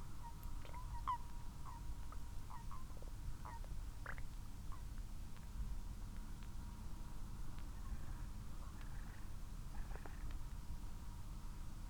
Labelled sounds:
Common Frog (Rana temporaria)
- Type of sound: advertisement call